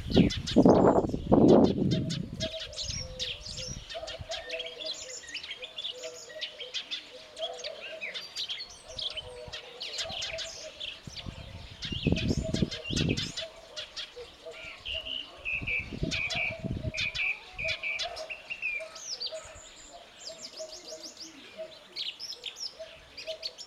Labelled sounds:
Song Thrush (Turdus philomelos)
- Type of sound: song